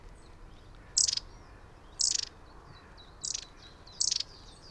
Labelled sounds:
Long-tailed Tit (Aegithalos caudatus)
- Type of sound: call
- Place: Suedsee, Laupheim, Biberach, Tübingen, Baden-Württemberg, Germany
- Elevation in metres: 500
- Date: 2023-04-14 12:00